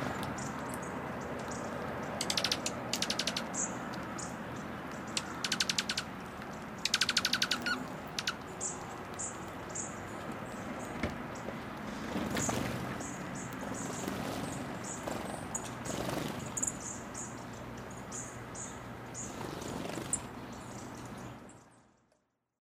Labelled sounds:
Dark-eyed Junco (Junco hyemalis)